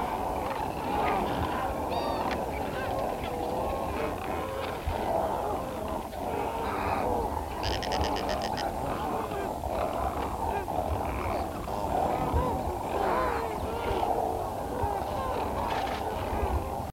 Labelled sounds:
Great Egret (Ardea alba)
- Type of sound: call